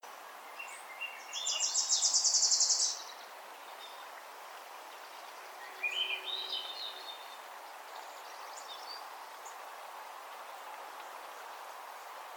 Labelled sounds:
Wilson's Warbler (Cardellina pusilla)
- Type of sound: song
- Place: Half Moon Bay, San Mateo County, California, United States
- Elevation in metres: 10
- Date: 2020-06-21 07:00